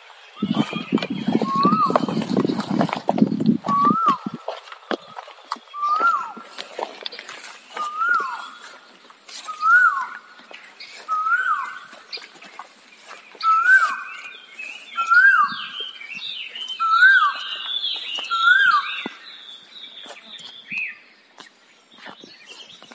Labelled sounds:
Asian Koel (Eudynamys scolopaceus)
- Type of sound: song